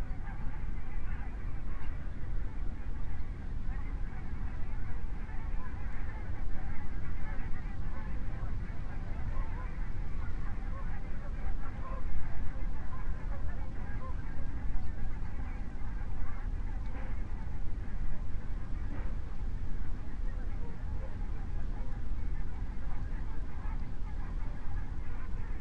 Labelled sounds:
Barnacle Goose (Branta leucopsis)